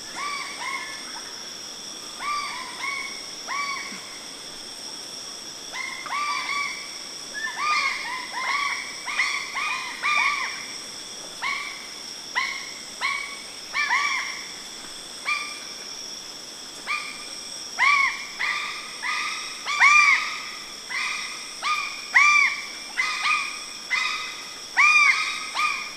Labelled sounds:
Grey Crow (Corvus tristis)